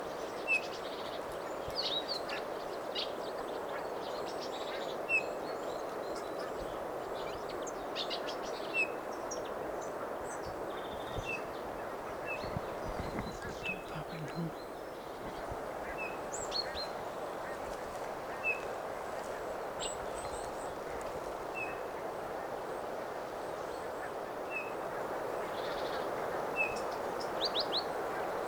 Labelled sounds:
Eurasian Bullfinch (Pyrrhula pyrrhula)
- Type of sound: call
- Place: Gedser, Gedser bird observatory and ringing station (GFU), Denmark
- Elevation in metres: 4
- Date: 2010-10-17 08:44